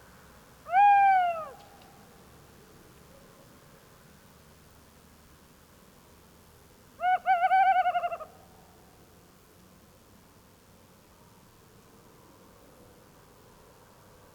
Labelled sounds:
Tawny Owl (Strix aluco)
- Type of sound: song